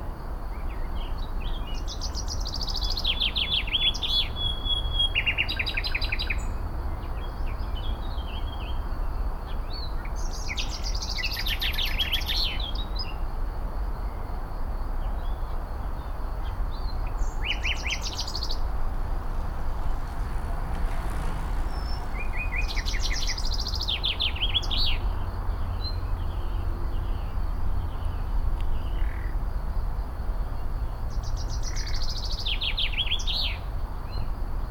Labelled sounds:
Common Nightingale (Luscinia megarhynchos)